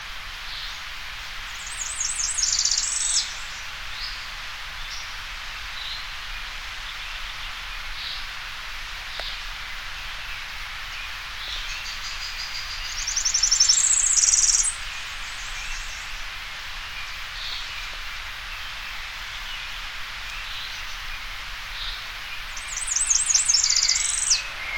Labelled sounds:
Tropical Parula (Setophaga pitiayumi)
- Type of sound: song
- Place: Samaipata, Bolivia
- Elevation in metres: 1100
- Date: 1994-12-22
- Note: ID certainty 100%. (Archiv. tape 26 side A track 16 seq. A)